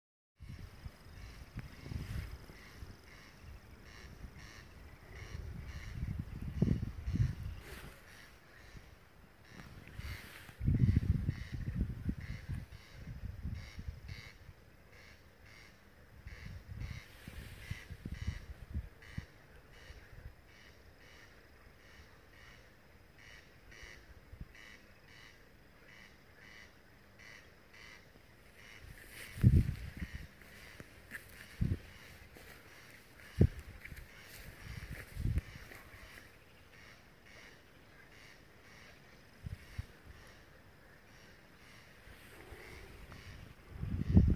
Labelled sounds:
Corn Crake (Crex crex)
- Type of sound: song
- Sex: male
- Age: adult
- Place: Uckermark (near Schwedt/Oder), gryfiński, Brandenburg, Germany
- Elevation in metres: 0
- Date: 2019-06-01 23:45